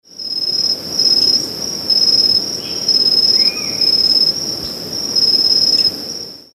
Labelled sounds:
Squirrel Cuckoo (Piaya cayana)
- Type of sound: call
- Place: Jujuy: 1 km N PN Calilegua: Bananal, Argentina
- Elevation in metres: 600
- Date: 2000-02-20 10:30
- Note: Very poor recording. Tape ref. (A 62)